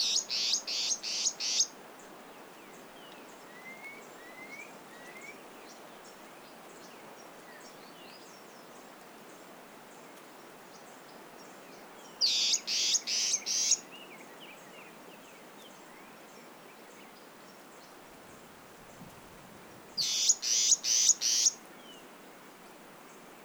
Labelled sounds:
Rufous-tailed Antbird (Drymophila genei)
- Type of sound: canto